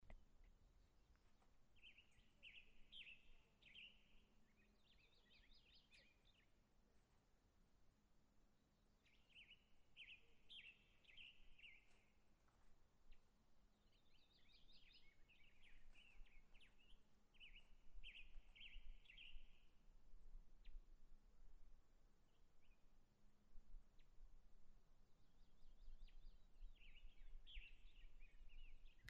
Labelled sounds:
Flame-colored Tanager (Piranga bidentata)
- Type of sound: song
- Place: Upper Ramsey Canyon, Cochise County, Arizona, United States
- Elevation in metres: 2000
- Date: 2018-04-26 10:30